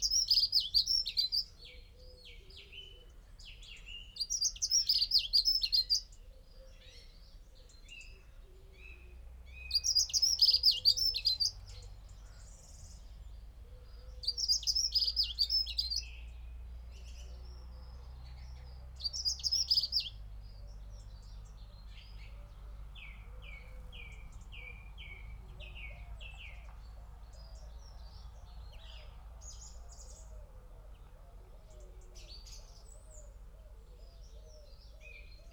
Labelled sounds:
Dunnock (Prunella modularis)